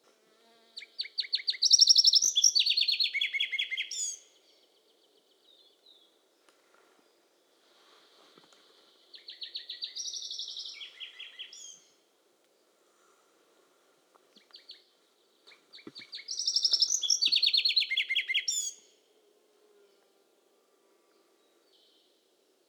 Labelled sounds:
Taiga Flycatcher (Ficedula albicilla)
- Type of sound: song
- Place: Slyudyansky District, Irkutskaya oblast, Russian Federation
- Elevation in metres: 500
- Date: 2019-06-27 05:00